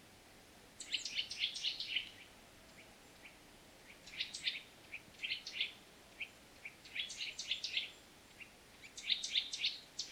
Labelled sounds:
Eurasian Nuthatch (Sitta europaea)
- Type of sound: call